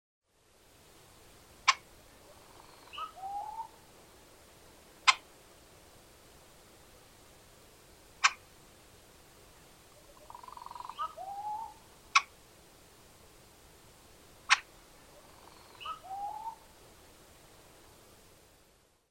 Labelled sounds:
Crested Oropendola (Psarocolius decumanus)
- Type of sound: call, song
- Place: Serrania de Acambuco (Finca Falcon), Tartagal, Salta, Argentina
- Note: Distant display song of 'Yapu' local onomatopoeic name (Argentina at least)